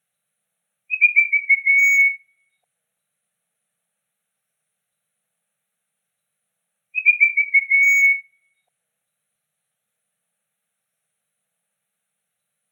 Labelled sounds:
Rusty-breasted Wren-Babbler (Gypsophila rufipectus)
- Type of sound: song
- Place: Sumatra, Gunung Kerinci, Indonesia
- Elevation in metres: 1900
- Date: 2017-08-22 07:00